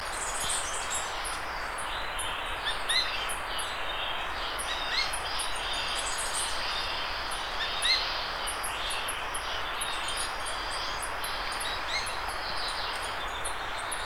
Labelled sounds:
Azara's Spinetail (Synallaxis azarae)
- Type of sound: song
- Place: Manu Andean Slope, Cuzco, Peru
- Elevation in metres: 1000
- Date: 1995-06-27 07:00
- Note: ID certainty 90%. (Archiv. tape 30 side B track 28 seq. A)